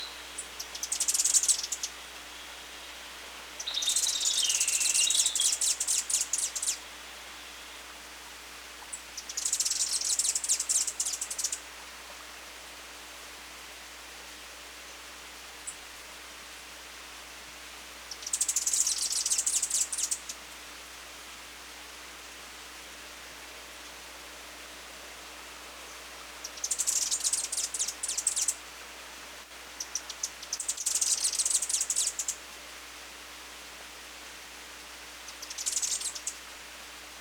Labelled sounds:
Superciliaried Hemispingus (Thlypopsis superciliaris)
- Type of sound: song
- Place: Apaya, Satipo Province, Junin, Peru
- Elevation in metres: 2600
- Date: 2018-03-08 09:30